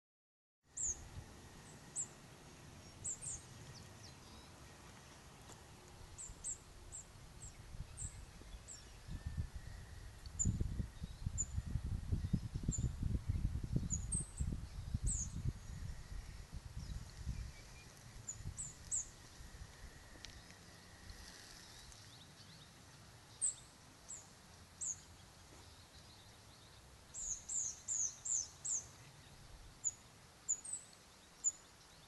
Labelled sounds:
Olive-backed Pipit (Anthus hodgsoni)
- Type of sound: alarm call, call, flight call
- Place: Elkana, Israel
- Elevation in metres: 190